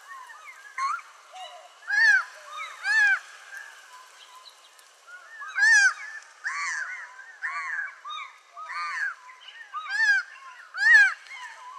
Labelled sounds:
Sinaloa Crow (Corvus sinaloae)
- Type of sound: call